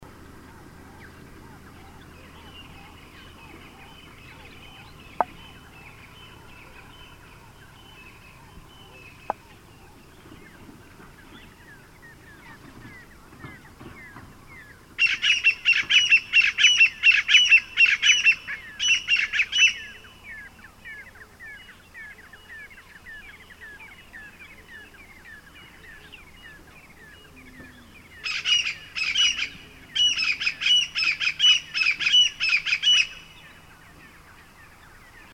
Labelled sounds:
Crested Francolin (Ortygornis sephaena)
- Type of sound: call
- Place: Goba, Bale, Oromia, Ethiopia
- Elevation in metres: 2500
- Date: 2011-11-05 05:50
- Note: A pair starts calling in the background, and then the targeted pair starts. So typical of francolins